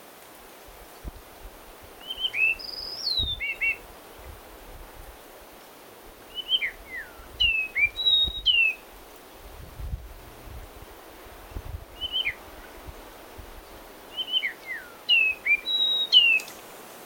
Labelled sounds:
Mountain Yellow Warbler (Iduna similis)
- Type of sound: song
- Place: Aberdare National Park, Kenya
- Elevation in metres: 3000
- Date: 2023-04-15 16:30